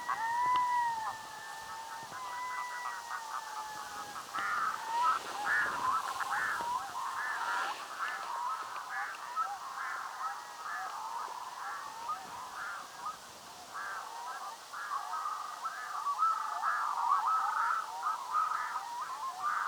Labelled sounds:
Red-throated Loon (Gavia stellata)